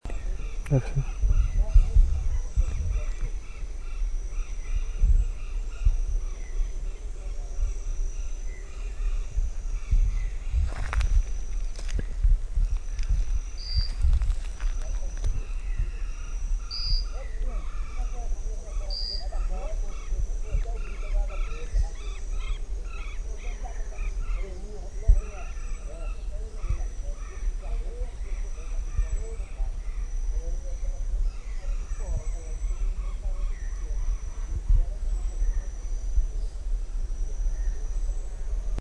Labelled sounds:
Golden Parakeet (Guaruba guarouba)
- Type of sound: flight call
- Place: Tucuruí dam, right margin of the lake, state of Pará, Brazil
- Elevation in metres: 50
- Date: 2006-05-21 17:30
- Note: a flock